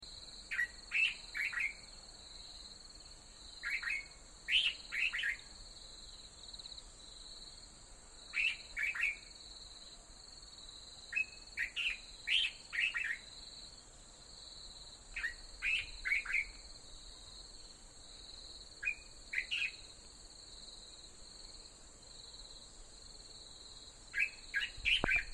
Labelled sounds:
African Red-eyed Bulbul (Pycnonotus nigricans)
- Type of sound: song
- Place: Graaff-Reinet, Western District, Eastern Cape, South Africa
- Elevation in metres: 750
- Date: 2016-01-01 05:00